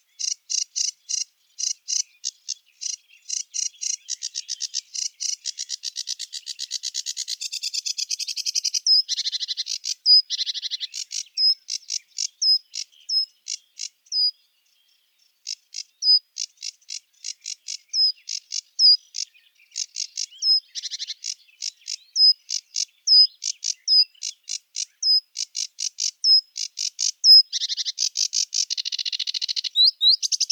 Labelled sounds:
Sedge Warbler (Acrocephalus schoenobaenus)
- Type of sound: song